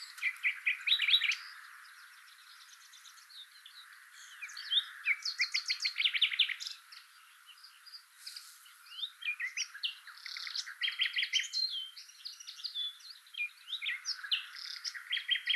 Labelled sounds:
Common Nightingale (Luscinia megarhynchos)
- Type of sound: song
- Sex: male
- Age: adult
- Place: Lauwersoog, Het Hogeland, Groningen, Netherlands
- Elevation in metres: 0
- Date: 2022-05-04 12:00